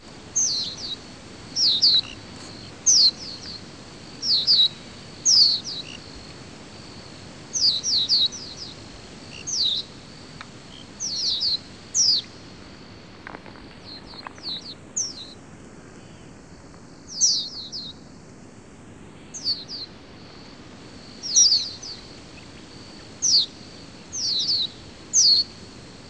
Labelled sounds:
Grey-crowned Yellowthroat (Geothlypis poliocephala)
- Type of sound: call
- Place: Canyon del Sumidero, Chiapas, Mexico
- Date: 1998-11-25 07:00
- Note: ID certainty 100%. (Archiv. tape 71 side A track 14 seq. A)